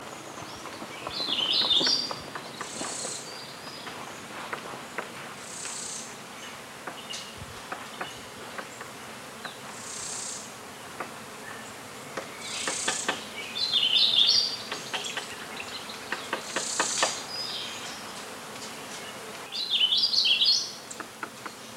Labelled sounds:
Warbling Vireo (Vireo gilvus)
- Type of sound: song
- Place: Cerro de San Juan, Nayarit, Mexico
- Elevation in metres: 1000
- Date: 2002-03-30 11:00
- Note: ID certainty 90%. (Archiv. tape 144 side A track 42 seq. A)